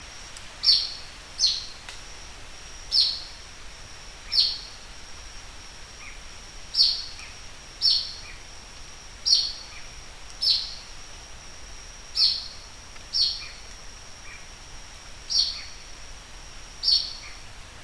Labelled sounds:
Black-faced Antbird (Myrmoborus myotherinus)